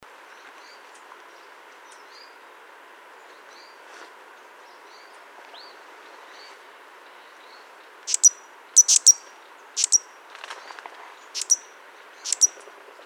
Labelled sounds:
Lesser Violetear (Colibri cyanotus)
- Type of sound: song
- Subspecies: crissalis
- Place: Wayqecha Research Station, Manu Road, Peru
- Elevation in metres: 2600
- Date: 2018-05-22 06:50